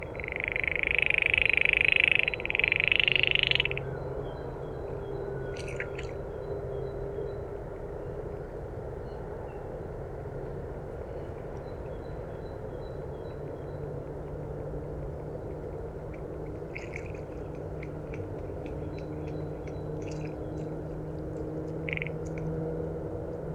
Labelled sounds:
Baillon's Crake (Zapornia pusilla)
- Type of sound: song
- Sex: male
- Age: adult
- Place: La Garde, Var, Provence-Alpes-Côte d'Azur, France
- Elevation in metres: 20
- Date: 2021-04-20 06:30